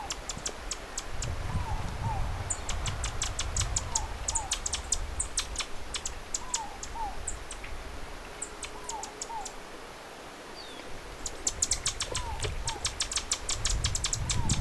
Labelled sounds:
Stripe-headed Sparrow (Peucaea ruficauda)